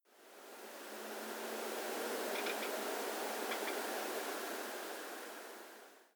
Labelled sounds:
Common Moorhen (Gallinula chloropus)
- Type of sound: flight call
- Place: Tychy Hetmańska (near Tychy), Tychy, śląskie, Poland
- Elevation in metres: 260
- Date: 2019-04-28 00:46